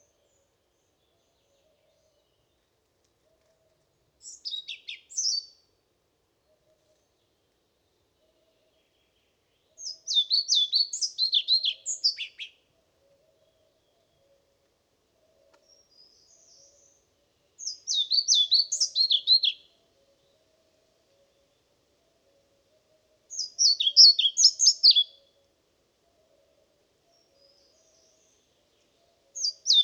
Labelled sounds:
European Pied Flycatcher (Ficedula hypoleuca)
- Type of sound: song